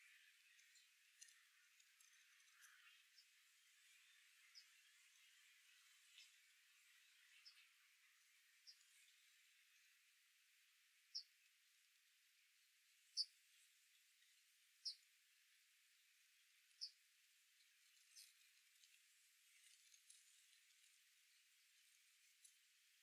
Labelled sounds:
Yellowhammer (Emberiza citrinella)
- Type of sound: flight call
- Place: North Norfolk District (near Northrepps), Norfolk, England, United Kingdom
- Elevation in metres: 50
- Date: 2019-01-12 08:30